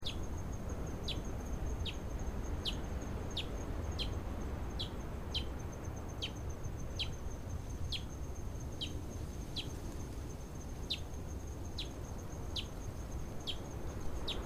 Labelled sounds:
Brazilian Tanager (Ramphocelus bresilia)
- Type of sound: call
- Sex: male
- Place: Araruama, Rio de Janeiro, Brazil
- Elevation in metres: 10
- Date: 2013-09-16 05:39